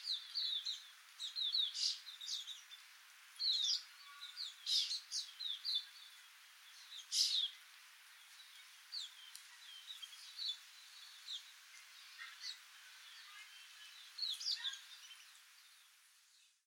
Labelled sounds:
Cape White-eye (Zosterops virens)
- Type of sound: call
- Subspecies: capensis
- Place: Cape Town, Western Cape, South Africa
- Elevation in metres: 30
- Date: 2016-11-09 07:30